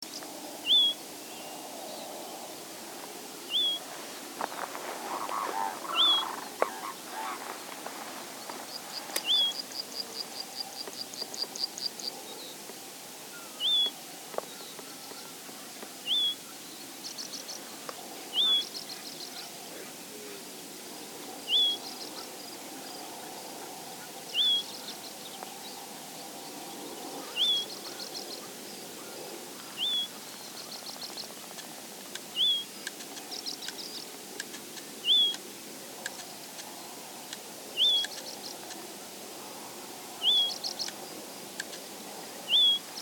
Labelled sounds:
Cape Longclaw (Macronyx capensis)
- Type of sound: call, flight call
- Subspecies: colletti
- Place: Benfontijn Gamereserve, Lejweleputswa, Free State, South Africa
- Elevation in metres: 1200
- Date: 2013-02-01
- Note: Given from a perch. Not the typical song. Is it a different song type or call?